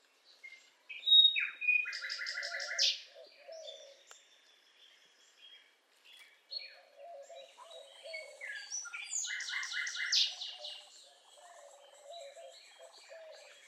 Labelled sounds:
Sinaloa Wren (Thryophilus sinaloa)